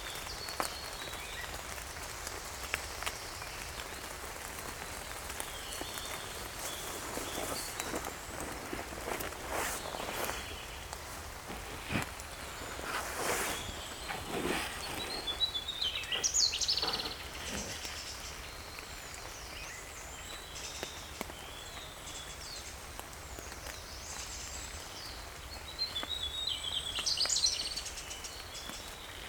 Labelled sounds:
Mugimaki Flycatcher (Ficedula mugimaki)
- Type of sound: song